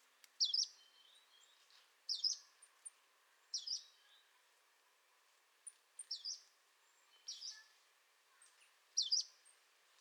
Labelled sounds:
Hume's Leaf Warbler (Phylloscopus humei)
- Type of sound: call